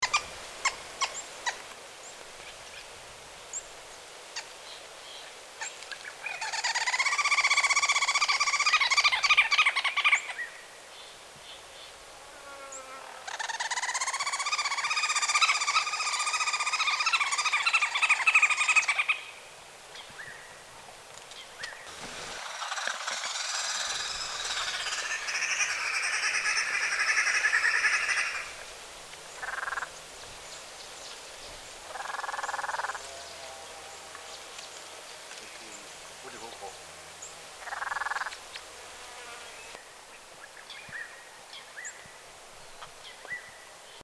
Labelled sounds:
Green Wood Hoopoe (Phoeniculus purpureus)
- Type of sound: call
- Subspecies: marwitzi
- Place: Rd N of Mikumi, Kilosa, Morogoro Region, Tanzania
- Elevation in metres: 650
- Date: 2017-10-17 15:13